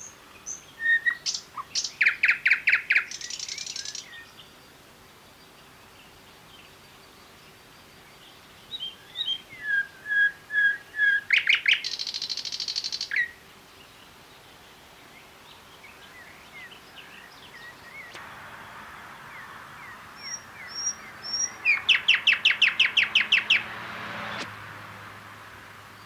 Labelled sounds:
Thrush Nightingale (Luscinia luscinia)
- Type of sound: song